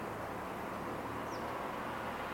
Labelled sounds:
Western Yellow Wagtail (Motacilla flava)
- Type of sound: flight call, nocturnal flight call
- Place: Bidasoaldea (near Hondarribia), Gipuzkoa, Euskadi, Spain
- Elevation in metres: 10
- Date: 2021-09-07 04:00